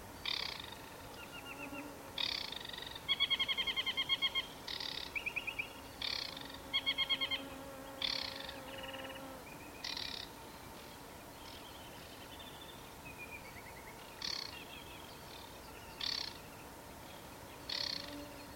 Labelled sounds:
Aquatic Warbler (Acrocephalus paludicola)
- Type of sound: song